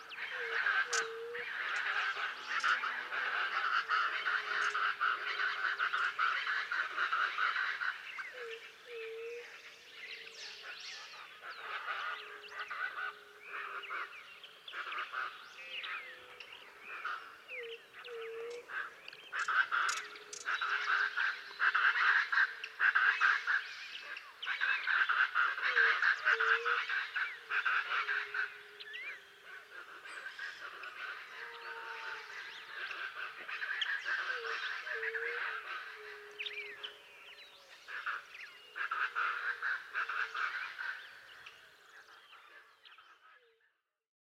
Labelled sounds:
Chaco Chachalaca (Ortalis canicollis)
- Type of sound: song